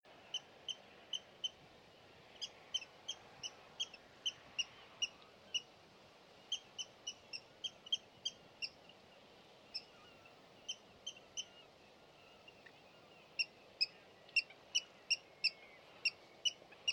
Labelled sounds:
Water Rail (Rallus aquaticus)
- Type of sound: call
- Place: Aberdeen, Aberdeen City, Scotland, United Kingdom
- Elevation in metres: 0
- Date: 2017-11-19 12:00